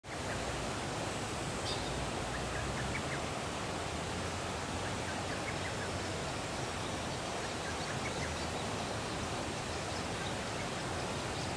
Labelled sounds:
Lesser Cuckoo (Cuculus poliocephalus)
- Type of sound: song
- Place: Honshu (near Hatsukaichi-shi), Hiroshima-ken, Japan
- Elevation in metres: 200
- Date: 2018-05-13 10:35
- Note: a puzzle for me during the full 6 weeks i've been in Japan last year. At one time I thought they were all just Japanese Bush Warbler